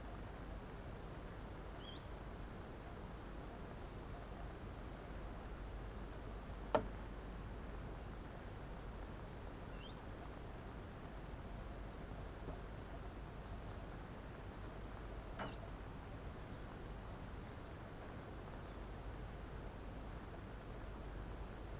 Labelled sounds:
Willow Warbler (Phylloscopus trochilus)
- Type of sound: nocturnal flight call
- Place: Gausdal, Innlandet, Norway
- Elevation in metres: 1100
- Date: 2020-08-02 5:42